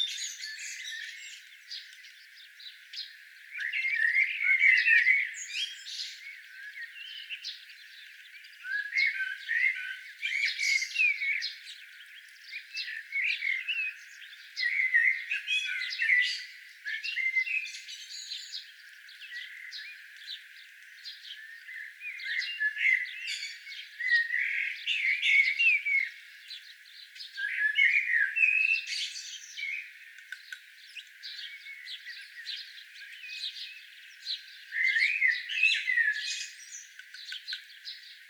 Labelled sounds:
Common Blackbird (Turdus merula)
- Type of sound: song